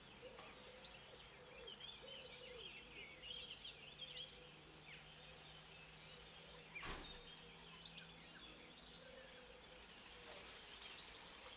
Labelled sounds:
Common Swift (Apus apus)
- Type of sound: flight call